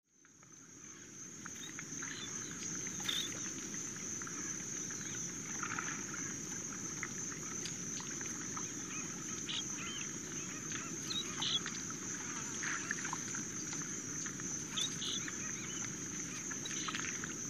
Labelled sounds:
Canary White-eye (Zosterops luteus)
- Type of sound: call
- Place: Mangrove Bay, Cape Range National Park, Exmouth, Australia
- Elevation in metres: 1
- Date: 2012-05-19 17:25
- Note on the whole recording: Calls of a flock foraging in mangroves. Recording equipment: Telinga Pro 7 Stereo Dat mic, sound devices 702